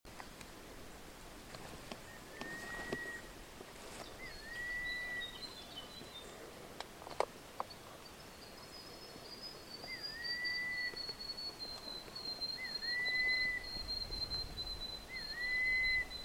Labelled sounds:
Fan-tailed Cuckoo (Cacomantis flabelliformis)
- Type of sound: alarm call
- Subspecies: excitus
- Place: 7 corners, near Tari Gap, Southern Highlands, Papua New Guinea
- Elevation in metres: 2700
- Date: 2013-07-14 09:30
- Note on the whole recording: I heard the montane resident NG subspecies excitus calling, and used tape of the nominate Australian birds which got a good response, eventually I had 3 individuals in the vicinity and was able to get both the trilled song and the plaintive anxiety calls. I believe Fan-tailed Cuckoo to comprise several species, with Fiji simus the most distinct with very distinct vocalisation (and a black morph, unknown elsewhere!), followed by New Caledonian pyrrhophanus, also vocally very different. This montane New Guinea one is a bit different but does respond to nominate birds, but being a montane resident I suspect it has been long isolated and some genetic work could be very informative